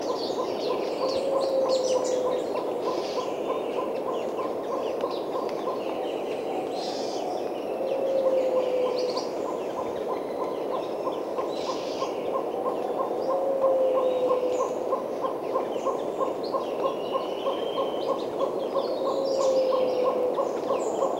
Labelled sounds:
Grey-chested Dove (Leptotila cassinii)
- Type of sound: song
- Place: Bonampak, Chiapas, Mexico
- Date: 2003-04-10 10:45
- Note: ID certainty 100%. (Archiv. tape 165 side A track 19 seq. A)